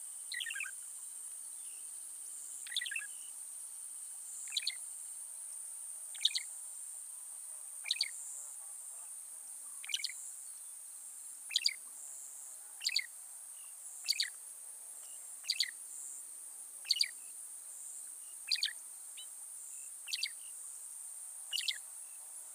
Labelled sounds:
Loggerhead Shrike (Lanius ludovicianus)